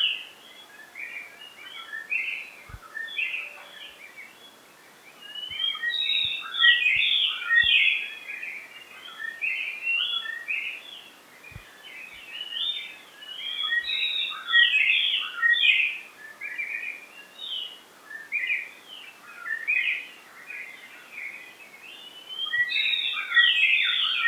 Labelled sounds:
White-browed Robin-Chat (Cossypha heuglini)
- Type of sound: call